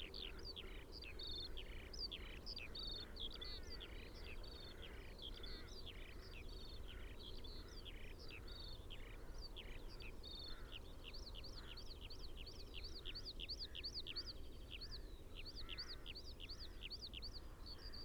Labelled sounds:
Eurasian Skylark (Alauda arvensis)
- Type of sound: song